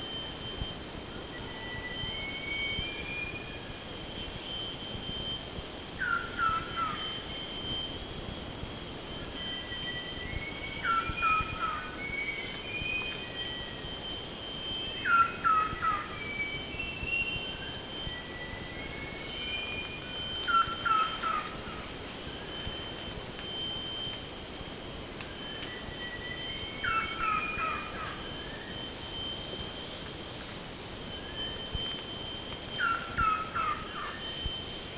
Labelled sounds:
Cinnamon-rumped Trogon (Harpactes orrhophaeus)
- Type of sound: song